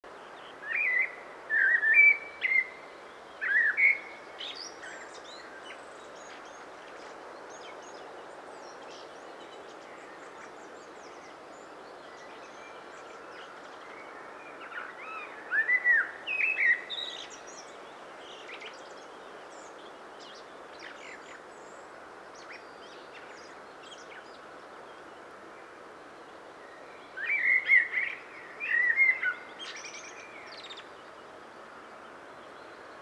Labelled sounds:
Common Blackbird (Turdus merula)
- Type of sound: song
- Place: Inowłódz, Dolina Pilicy, Poland
- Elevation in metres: 180
- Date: 2012-06-08 14:09